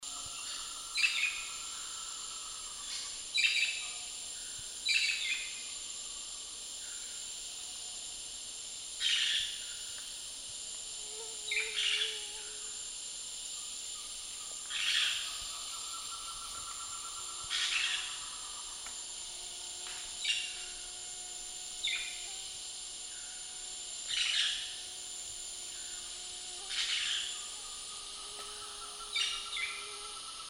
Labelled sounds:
Brown-hooded Parrot (Pyrilia haematotis)
- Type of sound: call
- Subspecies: haematotis
- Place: El Chorogo, Puerto Armuelles, Chiriquí, Panama
- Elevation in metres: 500
- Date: 2011-03-06
- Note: MUCH more red on face than shown in any illustration